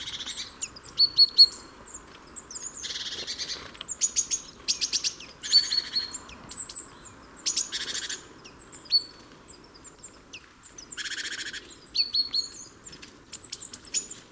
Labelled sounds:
Great Tit (Parus major)
- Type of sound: lekking/play